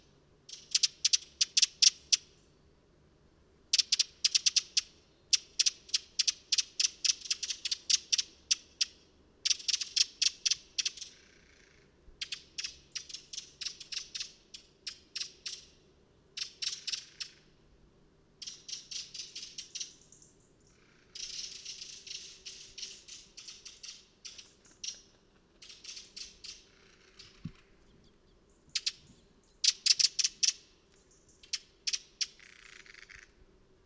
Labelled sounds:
Redwing (Turdus iliacus)
- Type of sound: alarm call
- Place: Stöcke, Umeå, Västerbottens län, Sweden
- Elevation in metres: 40
- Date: 2018-07-15 07:00